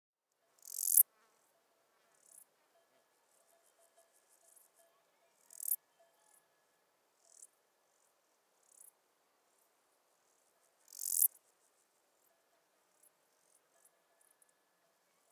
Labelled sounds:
Stal's Saddle Bush-cricket (Lluciapomaresius stalii)
- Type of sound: calling song
- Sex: male
- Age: adult
- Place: Sierra Norte (near Navacerrada), Madrid, Comunidad de Madrid, Spain
- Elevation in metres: 2000
- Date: 2016-08-16 14:30
- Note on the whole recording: Temperature unknown. High-pass filtered. me66